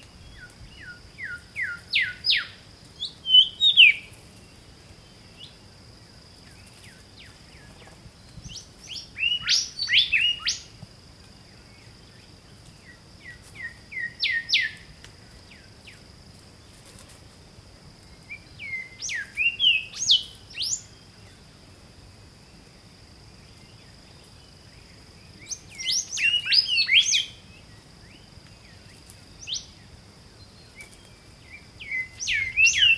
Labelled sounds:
Australian Golden Whistler (Pachycephala pectoralis)
- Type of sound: song